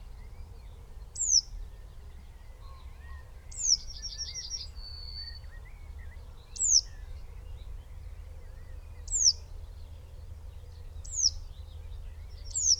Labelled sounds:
Western Yellow Wagtail (Motacilla flava)